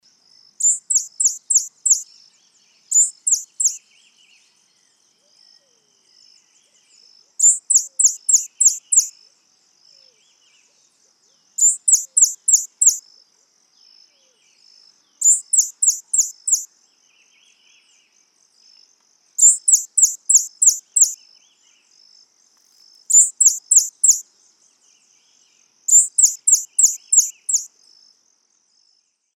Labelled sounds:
White-chinned Sapphire (Chlorestes cyanus)
- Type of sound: song
- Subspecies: griseiventris
- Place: Caraguatatuba, SP. Rio Mococa, Brazil
- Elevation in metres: 10
- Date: 2001-10-24 10:57
- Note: Edge of coastal forest on white sand